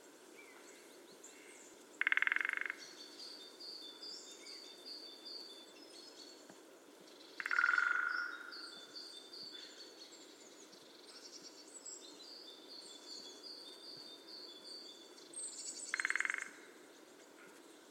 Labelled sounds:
Great Spotted Woodpecker (Dendrocopos major)
- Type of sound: drumming